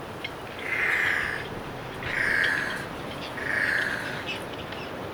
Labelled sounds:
Brown Noddy (Anous stolidus)
- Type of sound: call
- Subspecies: pileatus
- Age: adult
- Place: Cousin Island Special Reserve, Seychelles
- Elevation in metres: 20
- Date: 2022-03-08 13:30